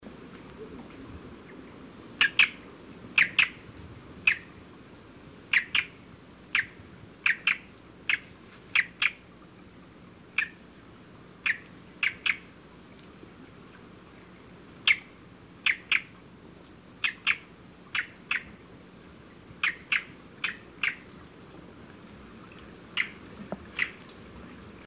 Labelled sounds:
Plain-tailed Wren (Pheugopedius euophrys)
- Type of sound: call
- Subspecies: atriceps
- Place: Loja: Cajanuma, Ecuador
- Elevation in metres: 2700
- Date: 1991-04-04